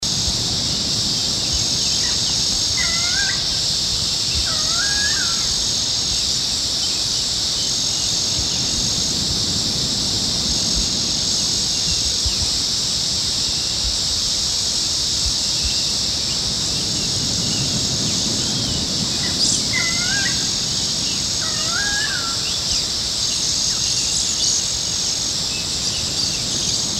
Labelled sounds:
Melanesian Megapode (Megapodius eremita)
- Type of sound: song
- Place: Ranongga, Western Province, Solomon Islands
- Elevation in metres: 150
- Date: 2006-12-15 05:50
- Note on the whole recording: Not seen. Tape ref. B 278-303